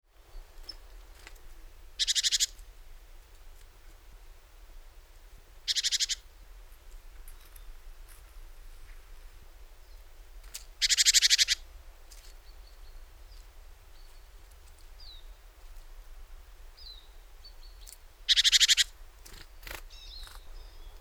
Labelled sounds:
Great Tit (Parus major)
- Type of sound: alarm call, call
- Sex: female, male
- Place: Gmina Lipowiec Kościelny, Mława County, Masovian Voivodeship, Poland
- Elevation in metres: 160
- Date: 2017-03-06 12:30
- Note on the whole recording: Since 0:49.5 call of male